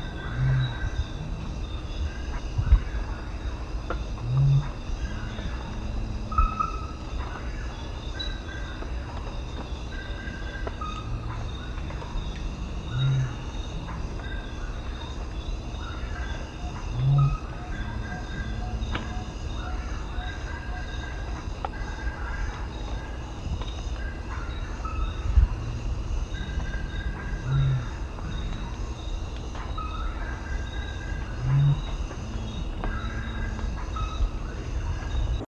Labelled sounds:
Razor-billed Curassow (Mitu tuberosum)
- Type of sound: song